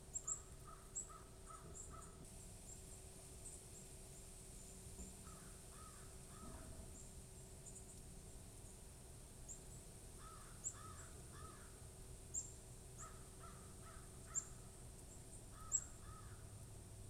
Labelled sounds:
American Crow (Corvus brachyrhynchos)
- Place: Les Laurentides Regional County Municipality (near Val-David), Laurentides, Quebec, Canada
- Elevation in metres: 400
- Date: 2022-09-22 08:00